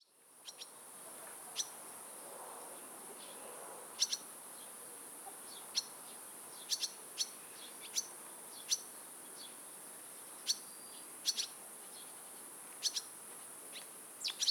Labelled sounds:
Barn Swallow (Hirundo rustica)
- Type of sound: call, flight call
- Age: adult, juvenile
- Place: Gmina Narewka (near Siemianówka), Powiat hajnowski, Podlaskie, Poland
- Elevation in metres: 150
- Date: 2021-07-18 19:30